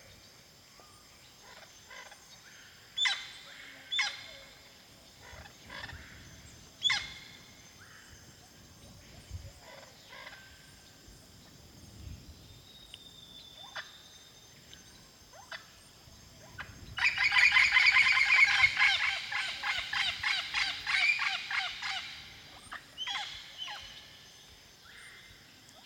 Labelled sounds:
Orange-winged Amazon (Amazona amazonica)